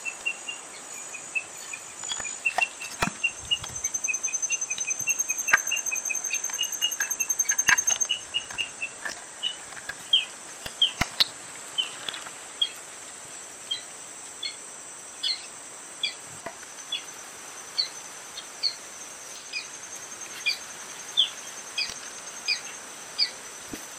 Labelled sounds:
Rufous-sided Crake (Laterallus melanophaius)
- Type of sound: call